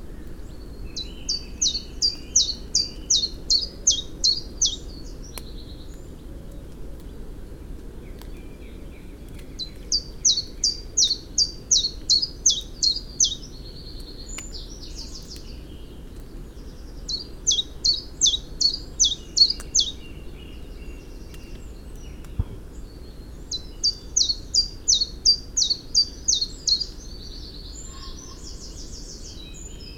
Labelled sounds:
Common Chiffchaff (Phylloscopus collybita)
- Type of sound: song